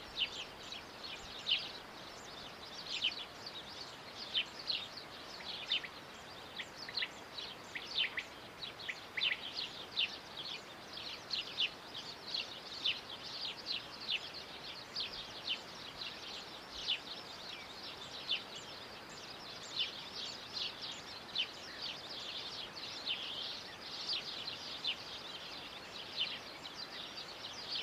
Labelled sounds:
Common Quail (Coturnix coturnix)
- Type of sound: song